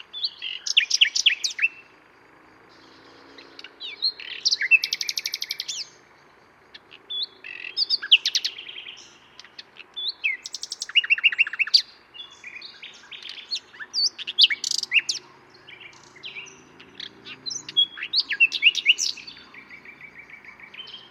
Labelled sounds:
Common Nightingale (Luscinia megarhynchos)
- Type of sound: song